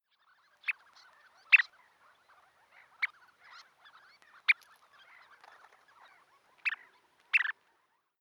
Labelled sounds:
Kentish Plover (Charadrius alexandrinus)
- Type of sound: call
- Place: Slikken van Flakkee Noord, Melissant, Goeree-Overflakkee, Zuid-Holland, Netherlands
- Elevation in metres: 0
- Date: 2021-06-04 09:23